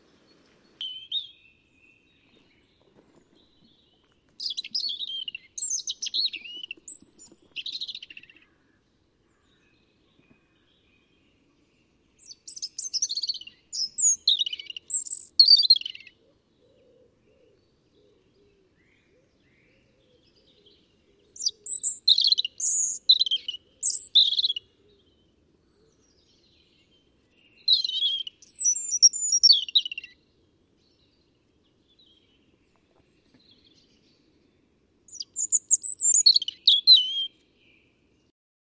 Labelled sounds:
European Robin (Erithacus rubecula)
- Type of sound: song